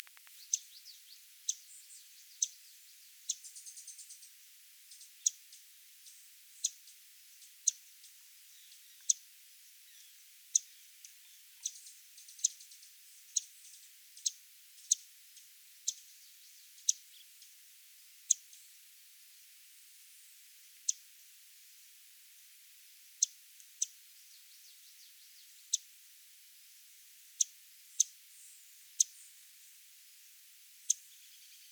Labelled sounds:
White-eared Hummingbird (Basilinna leucotis)
- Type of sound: call, song
- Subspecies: leucotis
- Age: adult
- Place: Tepenahuac Milpa Alta, Mexico
- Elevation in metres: 2600
- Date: 2020-09-16 07:30
- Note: mic parabólico MA1Len 13" en tascam DR-40X